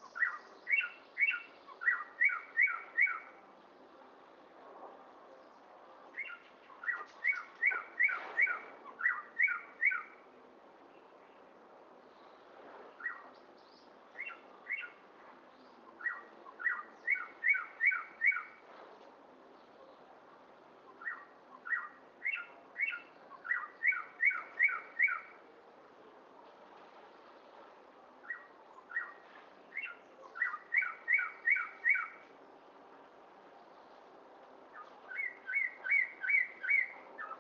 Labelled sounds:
Rüppell's Robin-Chat (Cossypha semirufa)
- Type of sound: song